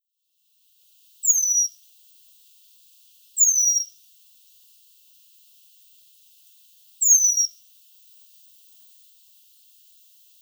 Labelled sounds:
Eurasian Penduline Tit (Remiz pendulinus)
- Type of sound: call
- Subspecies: menzbieri
- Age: juvenile
- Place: Atakent Sitesi, Ankara, Turkey
- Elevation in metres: 1200
- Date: 2023-08-22 09:00
- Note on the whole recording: Subspecies presumed